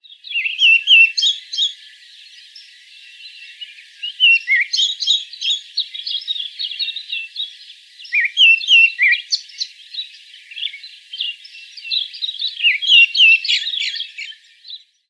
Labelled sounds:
Karoo Thrush (Turdus smithi)
- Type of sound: song
- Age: adult
- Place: JB Marks Local Municipality (near Potchefstroom), Southern DC, North West, South Africa
- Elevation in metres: 1300
- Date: 2020-10-09 05:00
- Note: Calling in the dark from area of small farm plots. Slightly different to call in my home town 50 km away